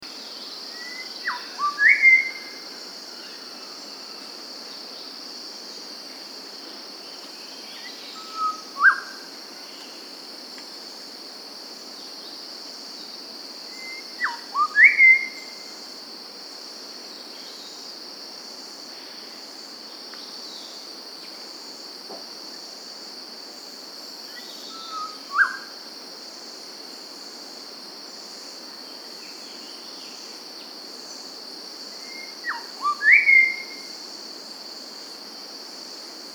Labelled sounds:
Vogelkop Whistler (Pachycephala meyeri)
- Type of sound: song
- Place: Arfak Mountains, near Mokwan Village, West Papua, Indonesia
- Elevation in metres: 1300
- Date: 2013-08-09 09:01